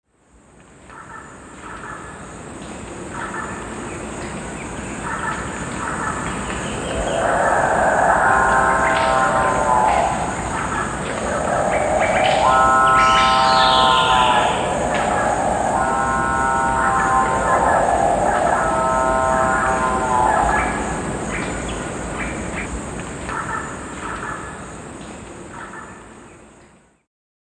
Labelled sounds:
Capuchinbird (Perissocephalus tricolor)
- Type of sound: lekking
- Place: 5km west of San Isidro, Bolivar, Venezuela
- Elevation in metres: 170